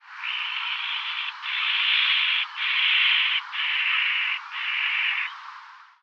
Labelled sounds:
Black Rail (Laterallus jamaicensis)
- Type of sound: call
- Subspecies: salinasi
- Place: Tranque La Cadellada, Batuco, Región Metropolitana, Chile
- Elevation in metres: 500
- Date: 2017-07-16 19:00
- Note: I used the classic song to provoke this call. Before this, I recorded the several black rail calls and songs without any playback